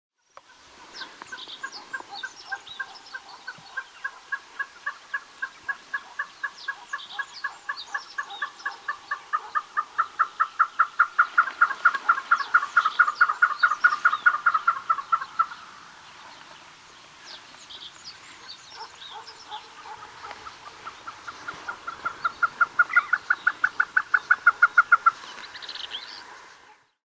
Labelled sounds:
Przevalski's Partridge (Alectoris magna)
- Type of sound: song
- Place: Mountains near Chaka, Qinghai, China
- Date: 2019-07-09 07:00